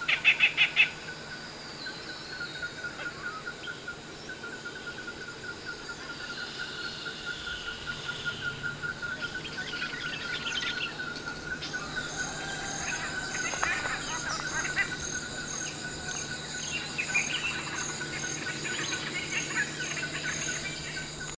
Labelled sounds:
Swamp Palm Bulbul (Thescelocichla leucopleura)